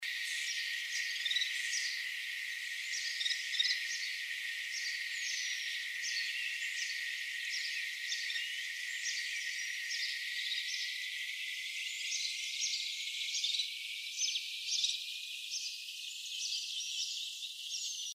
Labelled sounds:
Common Kestrel (Falco tinnunculus)
- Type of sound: call
- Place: paseo de san juan de aznalfarache, sevilla, andalucía, Spain
- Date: 2015-04-11
- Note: Nesting in a pont. Near a river with vegetation of orange trees, poplars, tamarix and reeds. Anidando bajo un puente. Un paseo a la orilla del río con vegetación de chopos, naranjos, tarajes y carrizos